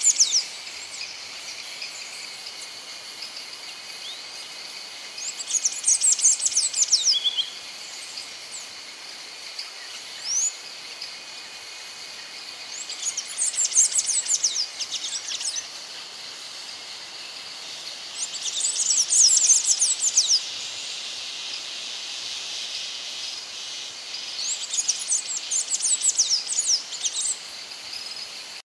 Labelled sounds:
Palm Tanager (Thraupis palmarum)